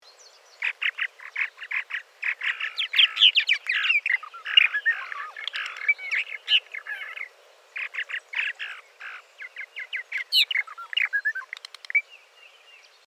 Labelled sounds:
Purple Martin (Progne subis)
- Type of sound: song
- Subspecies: subis
- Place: Headquarters, White River NWR, Arkansas Co., Arkansas, United States
- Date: 2009-04-27 10:00
- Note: male song